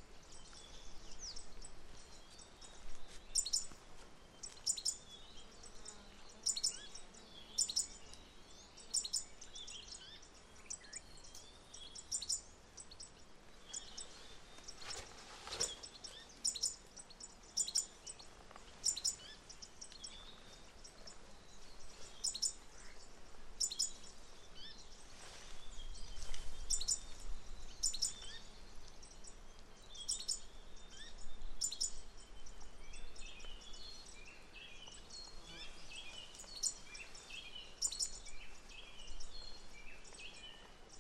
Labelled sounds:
Lesser Violetear (Colibri cyanotus)
- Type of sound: song